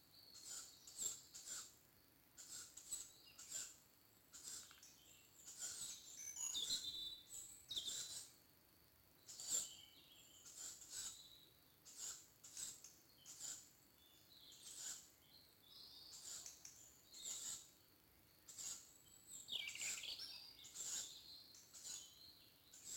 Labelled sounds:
Tawny Owl (Strix aluco)